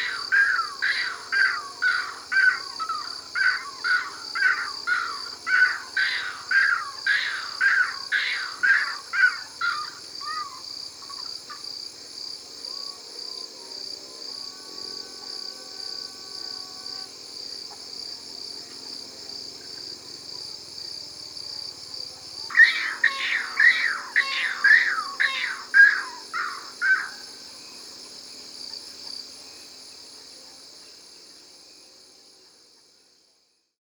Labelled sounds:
Pale-vented Bush-hen (Amaurornis moluccana)
- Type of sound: call